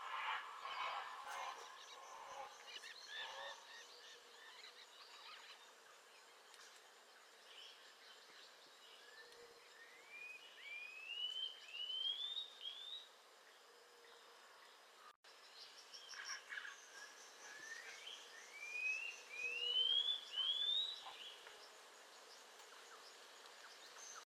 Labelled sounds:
Blue-throated Piping Guan (Pipile cumanensis)
- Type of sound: song